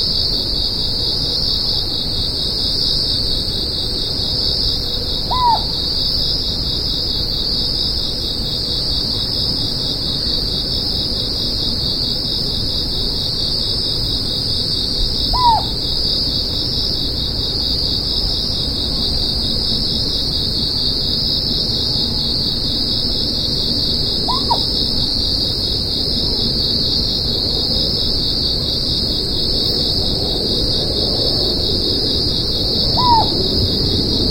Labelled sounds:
Collared Scops Owl (Otus lettia)
- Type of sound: song